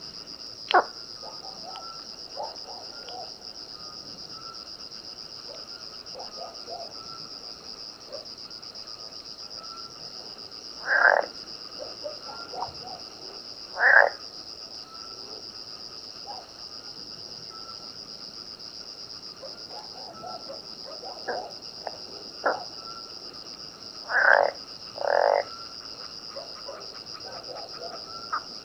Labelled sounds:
Squacco Heron (Ardeola ralloides)